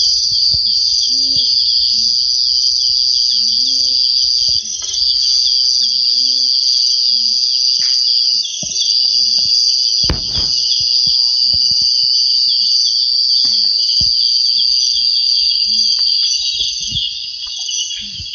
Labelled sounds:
Rufous Fishing Owl (Scotopelia ussheri)
- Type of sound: call